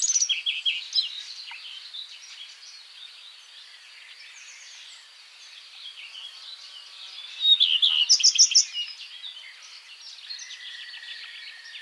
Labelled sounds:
Common Redstart (Phoenicurus phoenicurus)
- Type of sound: song